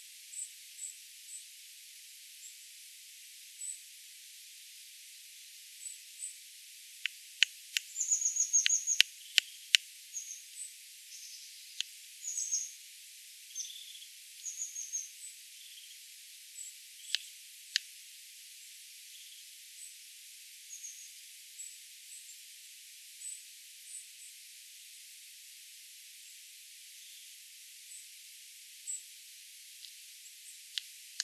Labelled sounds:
European Crested Tit (Lophophanes cristatus)
- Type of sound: call